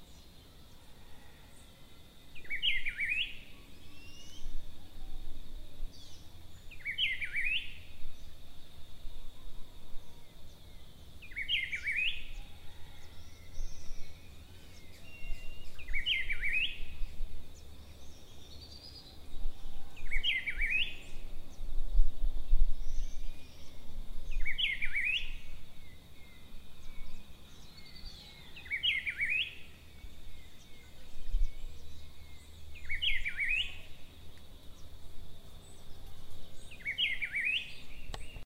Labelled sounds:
Rufous-browed Peppershrike (Cyclarhis gujanensis)
- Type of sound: song